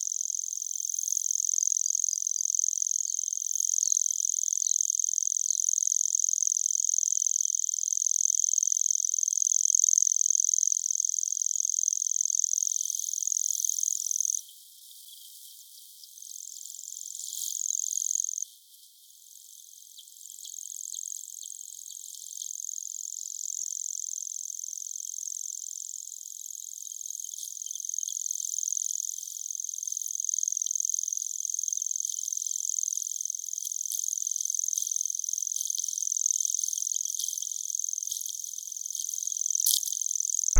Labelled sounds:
Common Grasshopper Warbler (Locustella naevia)
- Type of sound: song